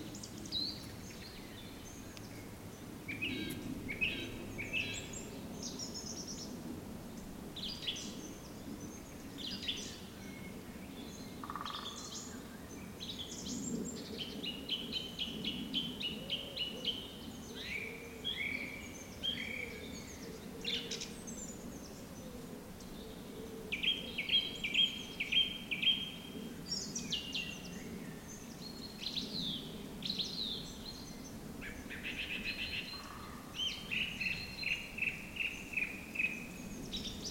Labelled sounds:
Song Thrush (Turdus philomelos)
- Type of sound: song